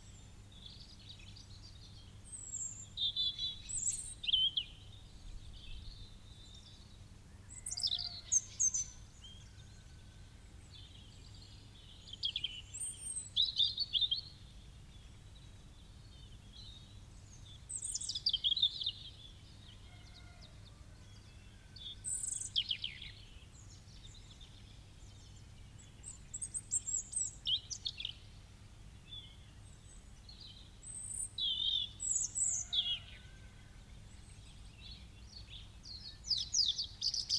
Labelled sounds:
European Robin (Erithacus rubecula)